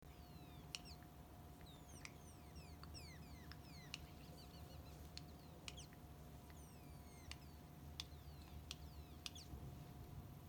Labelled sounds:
Spotted Nutcracker (Nucifraga caryocatactes)
- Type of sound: song
- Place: Flims, Imboden, Graubünden, Switzerland
- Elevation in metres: 1400
- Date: 2020-03-05 12:30